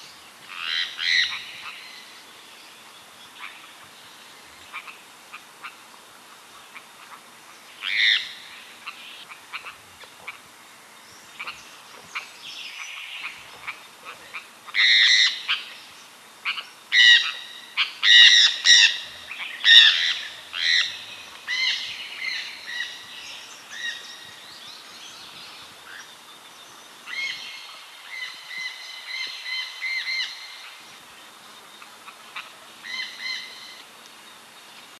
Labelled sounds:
Jandaya Parakeet (Aratinga jandaya)
- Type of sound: call